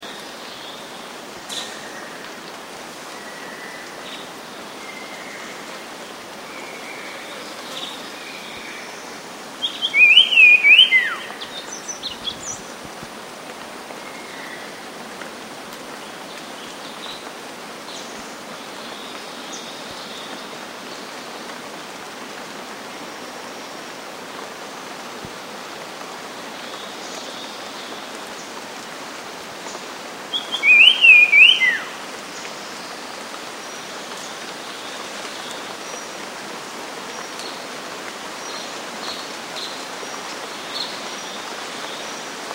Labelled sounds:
Sikkim Wedge-billed Babbler (Stachyris humei)
- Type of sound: call, song
- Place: Below Bompu Camp Eagles Nest at 1600 m, India
- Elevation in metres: 1600
- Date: 2013-04-05 11:30